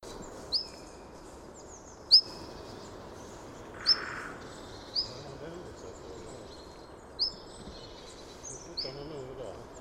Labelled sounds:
Red-flanked Bluetail (Tarsiger cyanurus)
- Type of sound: call
- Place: Pengabergets våtmark, Karlshamn Municipality, Blekinge County, Sweden
- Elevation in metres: 20
- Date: 2023-02-28 07:00